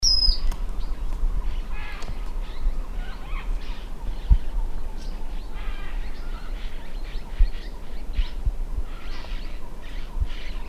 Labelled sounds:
Ochre-lored Flatbill (Tolmomyias flaviventris)
- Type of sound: call
- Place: Pousada Rio Azul, PA, Brazil
- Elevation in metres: 240
- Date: 2007-08-05 06:13